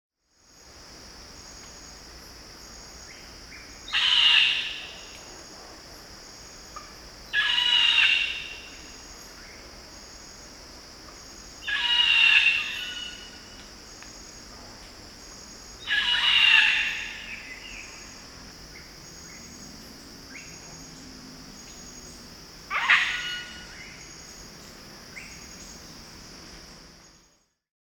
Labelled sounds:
Sulphur-crested Cockatoo (Cacatua galerita)
- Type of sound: call
- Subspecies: triton
- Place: Kota Waisai, Kabupaten Raja Ampat, Papua Barat, Indonesia
- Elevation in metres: 30
- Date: 2019-08-27 15:30